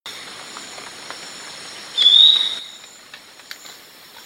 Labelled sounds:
Grey-tailed Piha (Snowornis subalaris)
- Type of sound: song
- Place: Rio Bigal Biological Reserve, Orellana, Ecuador
- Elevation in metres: 950
- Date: 2017-11-07 12:00